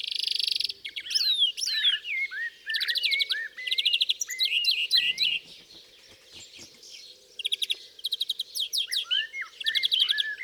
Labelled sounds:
European Greenfinch (Chloris chloris)